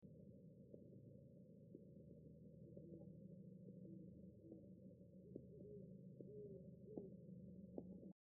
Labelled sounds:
Great Horned Owl (Bubo virginianus)
- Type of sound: call
- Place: Galeana, Galeana, Nuevo León, Mexico
- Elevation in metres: 1600
- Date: 2017-12-08 22:30